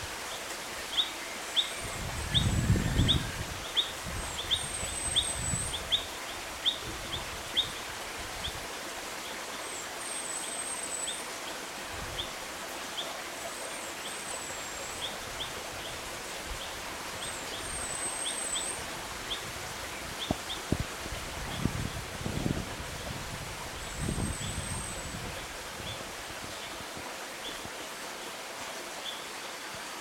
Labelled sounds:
Bicol Ground Warbler (Robsonius sorsogonensis)
- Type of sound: song